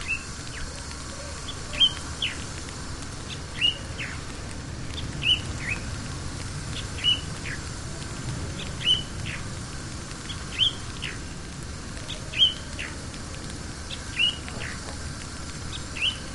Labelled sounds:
San Cristobal Mockingbird (Mimus melanotis)
- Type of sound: song